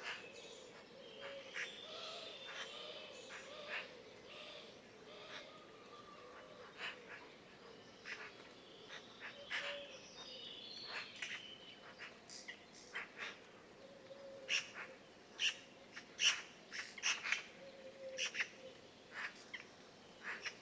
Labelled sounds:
Eurasian Magpie (Pica pica)
- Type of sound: call